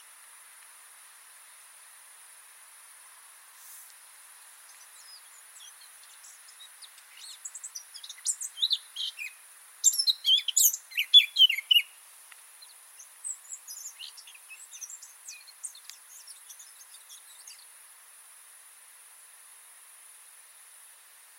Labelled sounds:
Eurasian Blackcap (Sylvia atricapilla)
- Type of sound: song